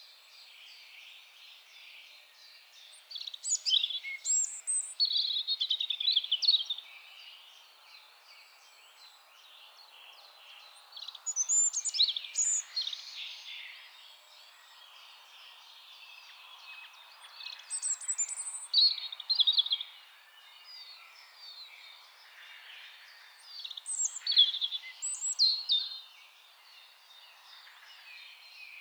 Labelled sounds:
European Robin (Erithacus rubecula)
- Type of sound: song